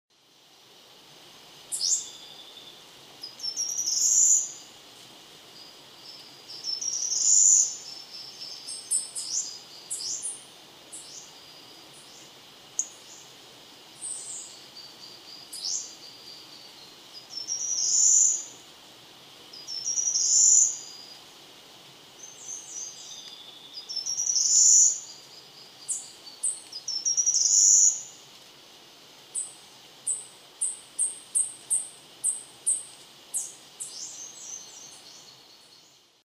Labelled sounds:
Choco Warbler (Myiothlypis chlorophrys)
- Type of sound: call, song, calls, songs
- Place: Esmeraldas: El Cristal Alto, Río Pachamama valley, Ecuador
- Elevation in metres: 1250